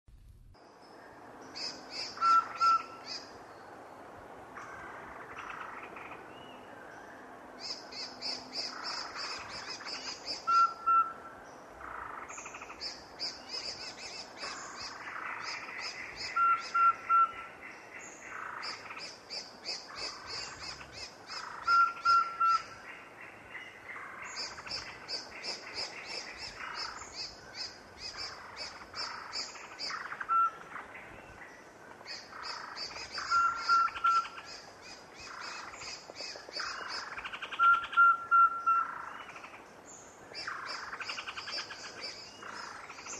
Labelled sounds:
Central American Pygmy Owl (Glaucidium griseiceps)
- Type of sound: song
- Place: La Lupe, Nicaragua
- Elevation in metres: 0
- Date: 1990-11-30 07:00
- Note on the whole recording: First record known to be confirmed in Nicaragua. This series started with 1-3 notes and finished with 10-12